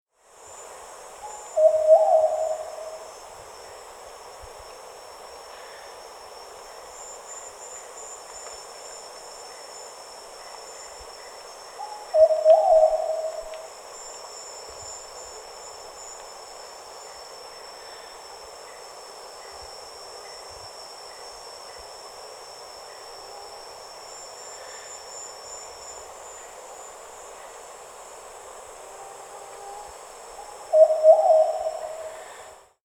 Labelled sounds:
Plumbeous Pigeon (Patagioenas plumbea)